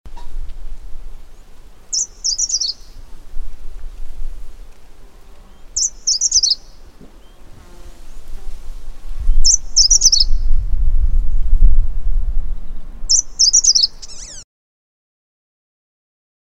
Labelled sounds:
Grey-sided Bush Warbler (Cettia brunnifrons)
- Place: Pele La, Bhutan
- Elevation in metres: 3450
- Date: 2010-01-05